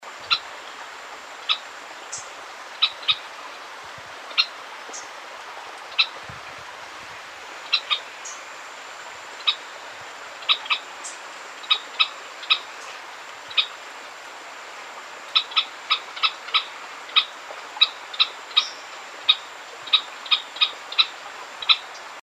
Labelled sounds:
Bahia Spinetail (Synallaxis cinerea)
- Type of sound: call
- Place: Boa Nova wet forest, Bahia, Brazil
- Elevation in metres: 800
- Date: 2011-08-04